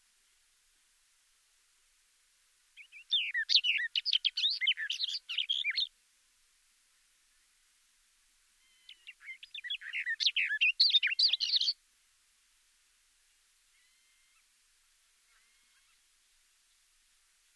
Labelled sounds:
Barred Warbler (Curruca nisoria)
- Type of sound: song